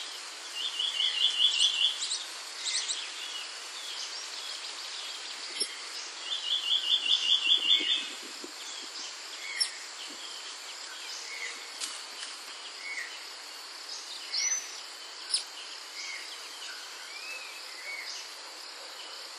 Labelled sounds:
Buff-throated Purpletuft (Iodopleura pipra)
- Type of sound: call, duet, song
- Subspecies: pipra
- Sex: female, male
- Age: adult
- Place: Estrada da Fazenda, Ubatuba, São Paulo, Brazil
- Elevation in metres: 10
- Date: 2019-07-18 09:20
- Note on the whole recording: Gravação de duas aves (um casal em processo inicial de construção de ninho) interagindo vocalmente enquanto forrageavam na vegetação arbustiva muito próximo ao nível do solo. A gravação inicia-se com uma série de notas curtas e muito agudas, um poucos abafadas pela voz forte de um Ramphocelus bresilius. Estas notas são visíveis no espectrograma em: Há uma pausa de quase um minuto e a retomada se dá em 01:10, logo depois 01:13 (ouve-se no fundo as rápidas batidas de asas de um dos indivíduos). 01:18 : o casal interage e emite um trinado rápido (inédito para mim), e depois vocaliza os chamados agudos em 01:22, 01:26. 01:31, 01:32 e 01:37; 01:47 : o casal une-se e ambos vocalizam trinados rápidos (chamados de interação do casal) e mesclando com o canto característico da espécie, ambos vão sumindo pelas copas das árvores. Ambiente florestal aberto, secundário, na borda de um brejo de taboas e ao lado de uma estrada de terra no núcleo Picinguaba do P.E. Serra do Mar